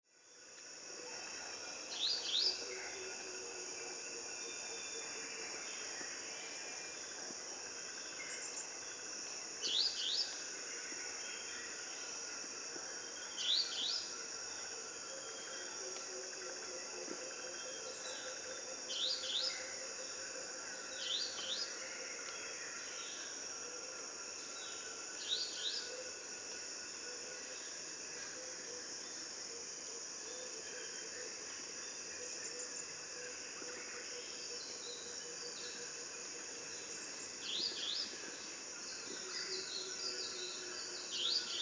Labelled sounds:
African Shrike-flycatcher (Megabyas flammulatus)
- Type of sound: song
- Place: Atewa Range, Ghana
- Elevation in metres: 800
- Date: 2017-11-12 07:54